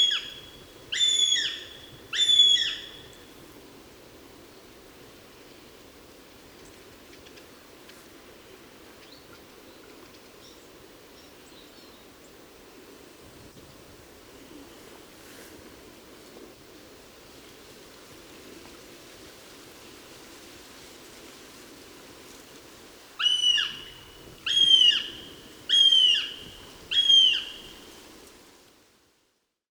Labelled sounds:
Northern Goshawk (Accipiter gentilis)
- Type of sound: begging call